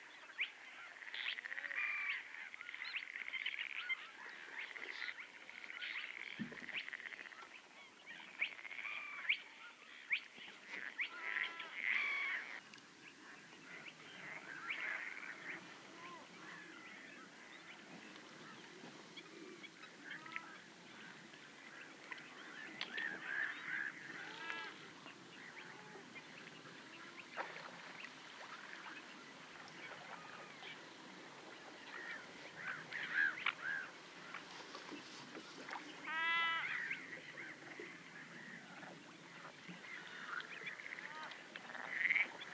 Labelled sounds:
Spotted Crake (Porzana porzana)
- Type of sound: song